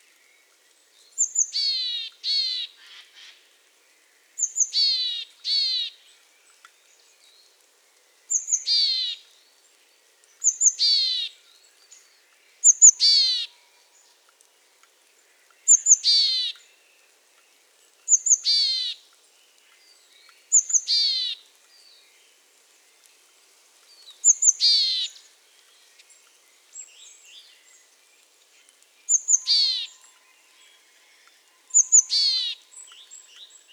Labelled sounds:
Willow Tit (Poecile montanus)
- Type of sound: alarm call, call
- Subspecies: salicarius
- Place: Włodawa (near Wlodawa), włodawski, lubelskie, Poland
- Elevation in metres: 170
- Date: 2019-03-20 09:00